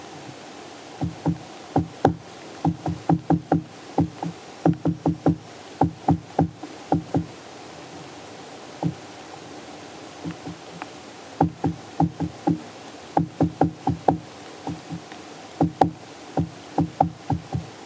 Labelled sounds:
Black Woodpecker (Dryocopus martius)
- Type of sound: drumming